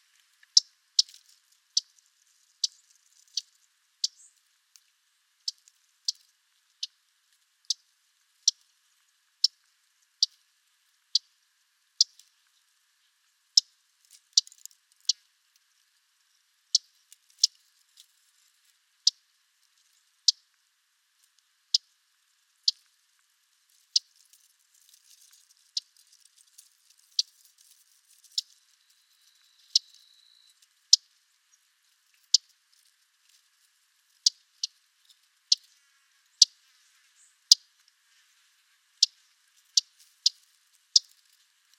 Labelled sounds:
MacGillivray's Warbler (Geothlypis tolmiei)
- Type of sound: call